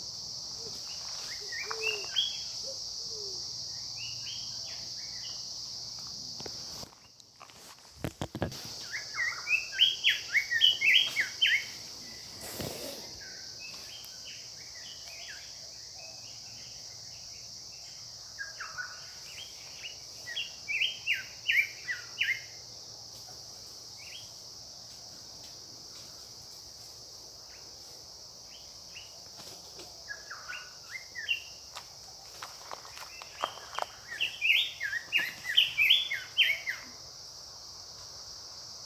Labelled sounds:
Grey Whistler (Pachycephala simplex)
- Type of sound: song
- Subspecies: simplex
- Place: Moth Block (Casuarina Coastal Reserve Land Care Group) (near Tiwi), Darwin Municipality, Northern Territory, Australia
- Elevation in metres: 10
- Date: 2021-12-01 07:35